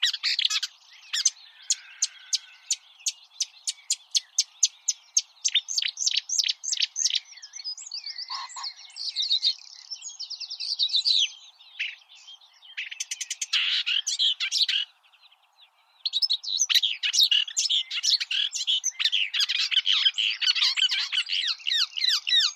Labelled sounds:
Marsh Warbler (Acrocephalus palustris)
- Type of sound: song